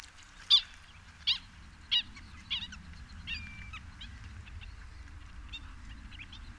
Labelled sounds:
Black-winged Stilt (Himantopus himantopus)
- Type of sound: alarm call
- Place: Hof HaCarmel (near Atlit), Hadera, Haifa District, Israel
- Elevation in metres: 0
- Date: 2019-03-24 18:00